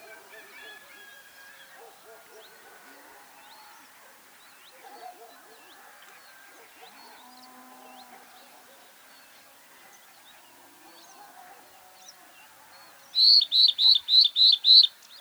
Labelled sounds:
Bluethroat (Luscinia svecica)
- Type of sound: song